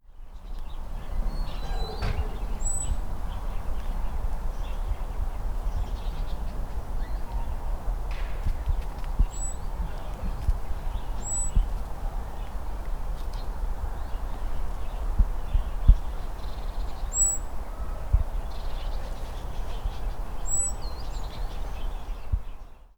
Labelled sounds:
Common Blackbird (Turdus merula)
- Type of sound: call
- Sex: male
- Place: Tychy, Tychy, śląskie, Poland
- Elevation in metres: 260
- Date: 2019-01-19 14:00
- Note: Male feeding on the ground of city park